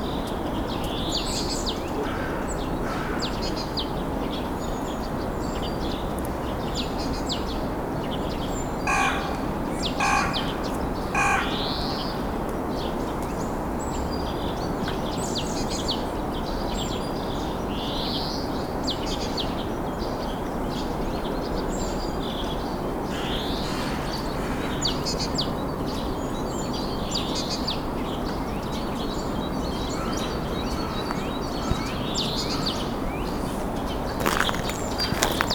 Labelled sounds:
Eurasian Tree Sparrow (Passer montanus)